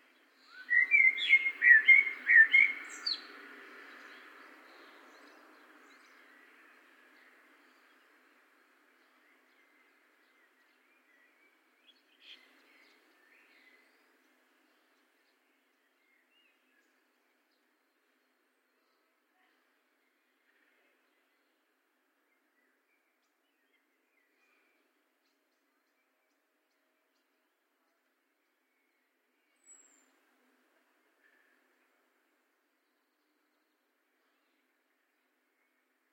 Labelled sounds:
Common Blackbird (Turdus merula)